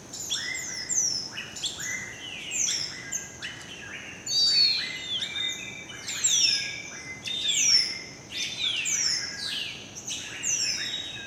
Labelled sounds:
Melodious Blackbird (Dives dives)
- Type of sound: call